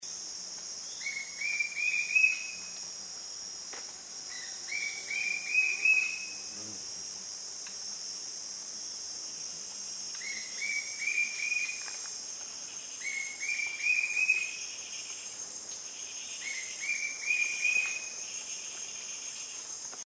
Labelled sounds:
Bright-rumped Attila (Attila spadiceus)
- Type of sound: song
- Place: Bosque de los Carpinteros - San Jorge/Morelia, Caquetá, Colombia
- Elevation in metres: 260
- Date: 2021-01-09 04:00
- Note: Fragmento de bosque maduro